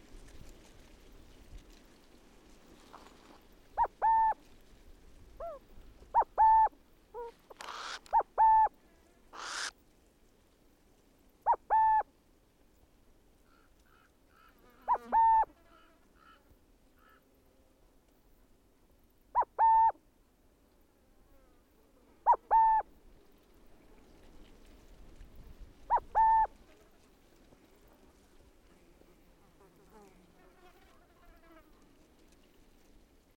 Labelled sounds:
Burrowing Owl (Athene cunicularia)
- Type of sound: song